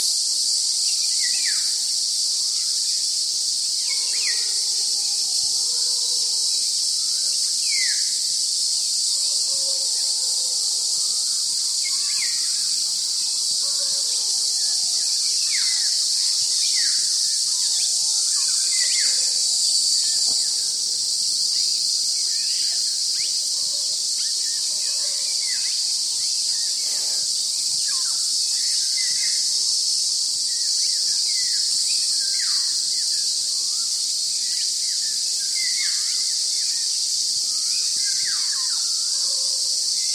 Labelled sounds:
Indian Golden Oriole (Oriolus kundoo)
- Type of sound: song
- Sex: male
- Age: adult
- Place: Pench NP, Seoni, Madhya Pradesh, India
- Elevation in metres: 460
- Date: 2011-05-27 06:30